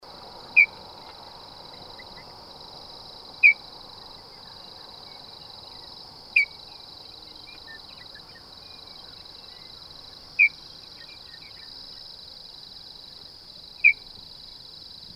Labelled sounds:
Western Meadowlark (Sturnella neglecta)
- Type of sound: call, song
- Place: Madera, Madera, Chihuahua, Mexico
- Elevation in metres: 2000
- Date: 2013-08-11 06:37
- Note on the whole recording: same individual as recorded with short songs earlier (XC337571); good parts and bad parts (vehicles) of the recording